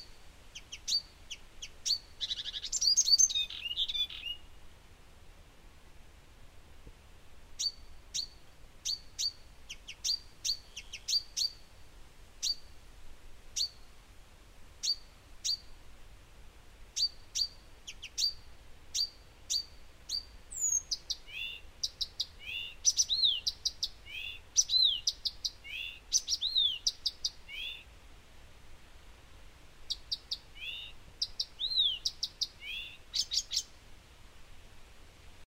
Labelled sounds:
Blyth's Reed Warbler (Acrocephalus dumetorum)
- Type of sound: song